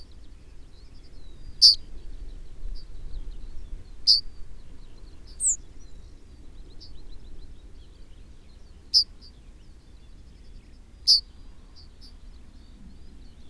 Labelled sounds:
Yellowhammer (Emberiza citrinella)
- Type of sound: call
- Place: Ryedale District (near Helperthorpe), North Yorkshire, England, United Kingdom
- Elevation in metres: 90
- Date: 2015-07-01 07:21